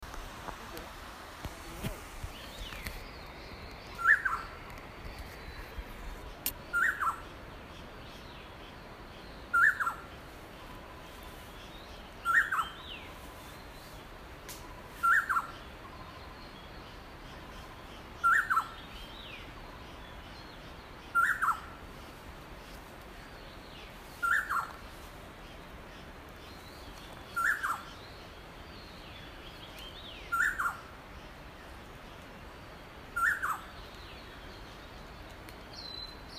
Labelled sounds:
Black-necklaced Scimitar Babbler (Erythrogenys erythrocnemis)
- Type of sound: song
- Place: Taiwan, Taichung City
- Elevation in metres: 1600
- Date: 2017-06-06 06:11